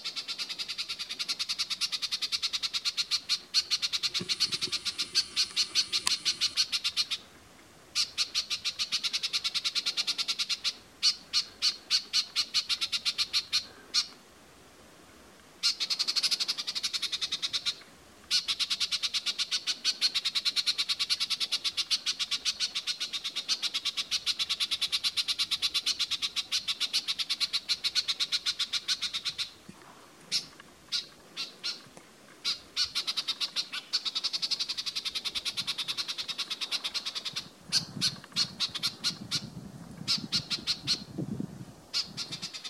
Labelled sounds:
Yemen Warbler (Curruca buryi)
- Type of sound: alarm call